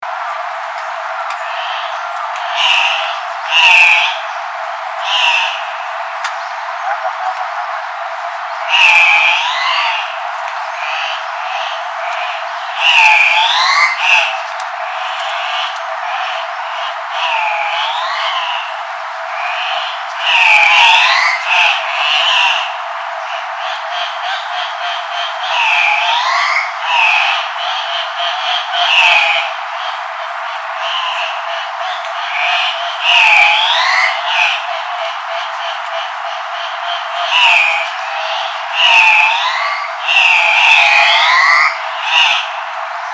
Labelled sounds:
Andean Cock-of-the-rock (Rupicola peruvianus)
- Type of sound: song
- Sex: male
- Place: Paz de las Aves, Pichincha, Ecuador
- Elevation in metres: 1800
- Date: 2014-07-07 07:30